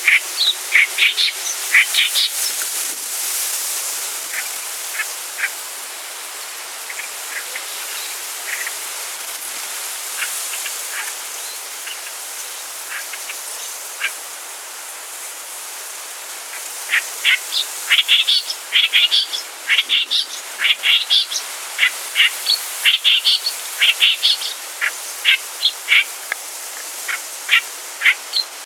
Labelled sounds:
Clamorous Reed Warbler (Acrocephalus stentoreus)
- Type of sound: song